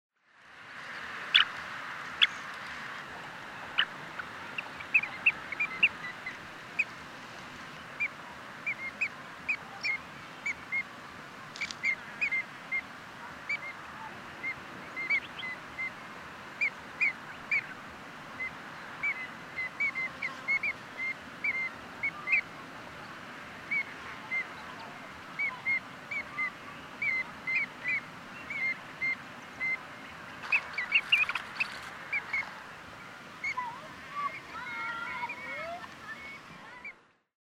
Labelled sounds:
Blue-breasted Bee-eater (Merops variegatus)
- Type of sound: call
- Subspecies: bangweoloensis
- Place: Area north of Kasama, Northern Province, Zambia
- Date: 2016-09-16 16:00